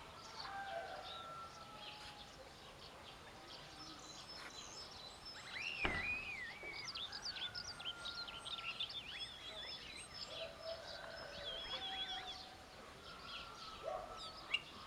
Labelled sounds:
Common Starling (Sturnus vulgaris)
- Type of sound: song